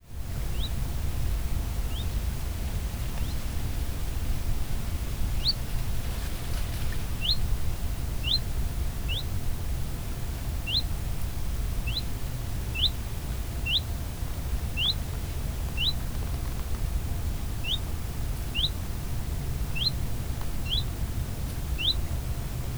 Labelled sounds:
Common Chiffchaff (Phylloscopus collybita)
- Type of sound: call
- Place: Rheindelta - Hafen Gaißau, Vorarlberg, Austria
- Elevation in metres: 400
- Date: 2022-12-08 15:00
- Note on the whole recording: interspersed sweeoo - call at 0:36